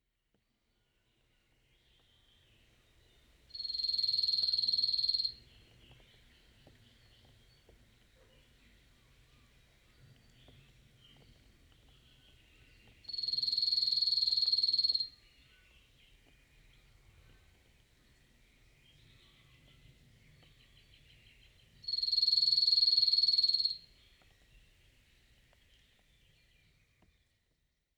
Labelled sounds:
Cirl Bunting (Emberiza cirlus)
- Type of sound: song
- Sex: male
- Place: Paradou, Bouches-du-Rhône, Provence-Alpes-Côte d'Azur, France
- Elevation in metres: 30
- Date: 2019-05-17 21:15